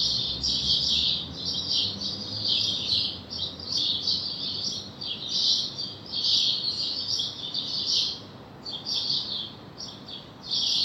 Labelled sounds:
House Sparrow (Passer domesticus)
- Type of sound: dawn song